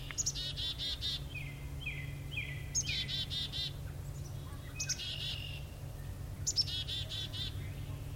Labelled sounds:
Black-capped Chickadee (Poecile atricapillus)
- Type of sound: 'Chick-a-dee' call
- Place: Notre-Dame-de-l'Île-Perrot, Vaudreuil-Soulanges Regional County Municipality, Quebec, Canada
- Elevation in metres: 20
- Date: 2013-05-04 18:35